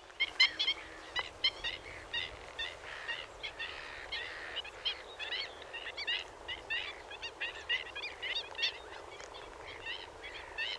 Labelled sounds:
Black-winged Stilt (Himantopus himantopus)
- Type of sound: flight call